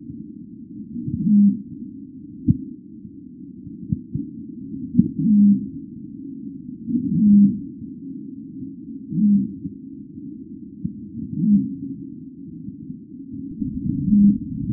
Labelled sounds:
Eurasian Bittern (Botaurus stellaris)
- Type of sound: song